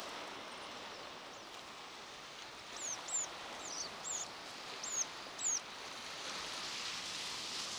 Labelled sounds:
Red-throated Pipit (Anthus cervinus)
- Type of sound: flight call, Ocean
- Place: Paphos, Paphos, Cyprus
- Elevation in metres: 0
- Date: 2024-04-05 08:00